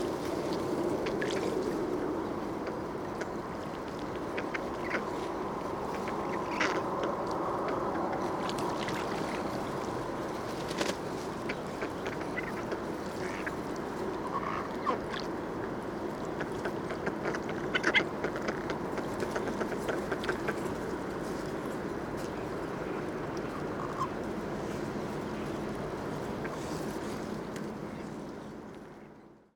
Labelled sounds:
Common Pochard (Aythya ferina)